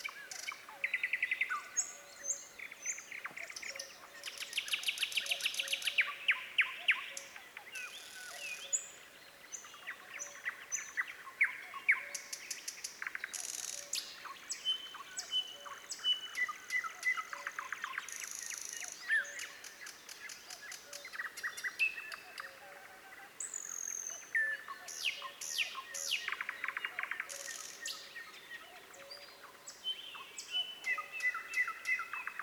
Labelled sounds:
Thrush Nightingale (Luscinia luscinia)
- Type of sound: song